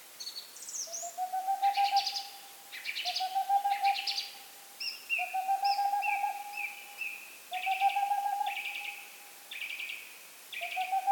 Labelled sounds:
Boreal Owl (Aegolius funereus)
- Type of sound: song